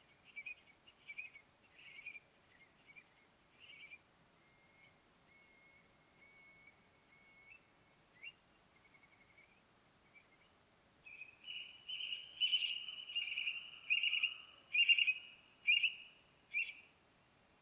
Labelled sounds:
Eurasian Stone-curlew (Burhinus oedicnemus)